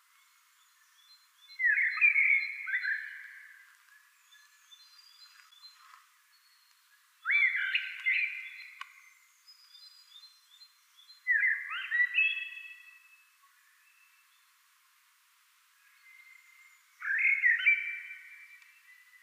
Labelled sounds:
Mistle Thrush (Turdus viscivorus)
- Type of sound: song